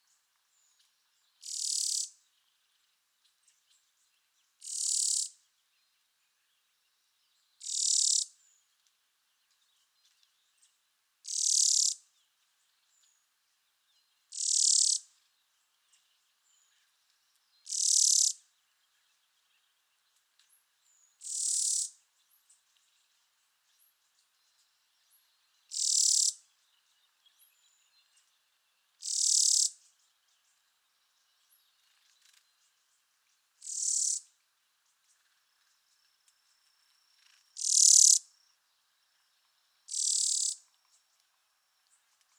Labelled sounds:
Crescent-chested Warbler (Oreothlypis superciliosa)
- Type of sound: song